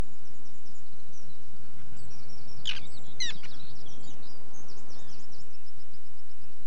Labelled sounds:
Roseate Tern (Sterna dougallii)
- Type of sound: flight call
- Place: Ladys Island Chruch (near Our lady's Island), Wexford, County Wexford, Ireland
- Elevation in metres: 10
- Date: 2022-06-22 07:00